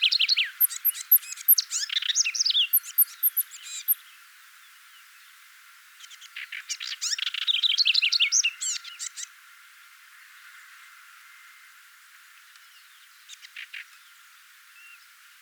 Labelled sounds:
House Wren (Troglodytes aedon)